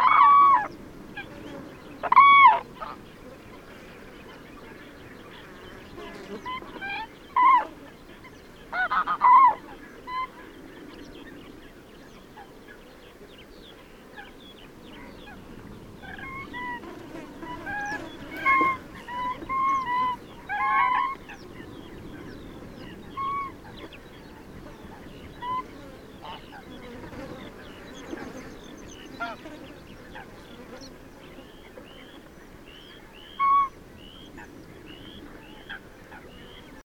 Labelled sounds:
Siberian Crane (Leucogeranus leucogeranus)
- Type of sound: flight call